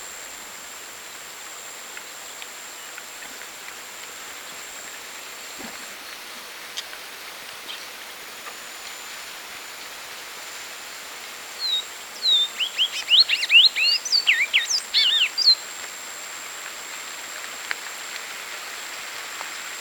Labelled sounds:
Great-billed Seed Finch (Sporophila maximiliani)
- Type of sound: song